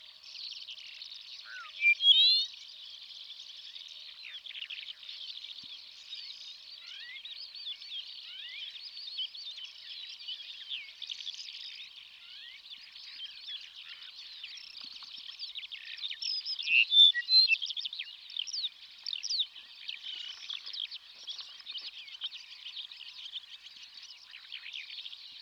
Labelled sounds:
Dupont's Lark (Chersophilus duponti)
- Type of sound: song
- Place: Campo de Belchite (near Codo), Zaragoza, Aragon, Spain
- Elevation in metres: 260
- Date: 2022-05-18 06:00